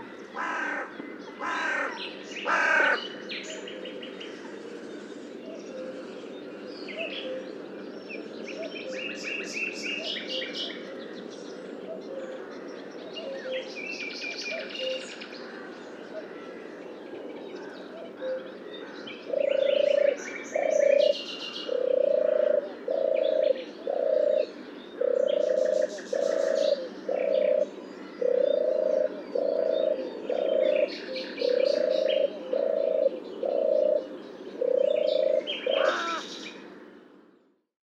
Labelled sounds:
European Turtle Dove (Streptopelia turtur)
- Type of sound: song